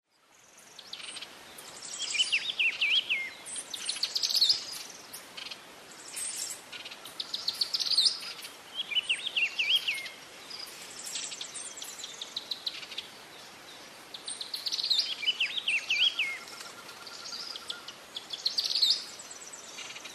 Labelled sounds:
Rufous-browed Peppershrike (Cyclarhis gujanensis)
- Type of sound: song
- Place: Reserva Natural La Ceiba (Zapotillo - Loja) Cabeza de Toro, Ecuador
- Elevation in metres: 460
- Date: 2015-07-17 09:00